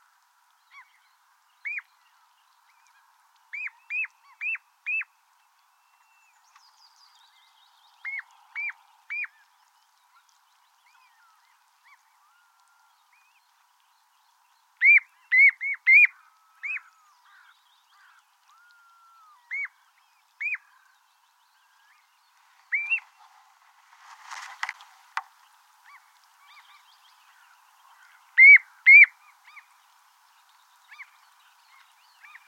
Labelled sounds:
Common Ringed Plover (Charadrius hiaticula)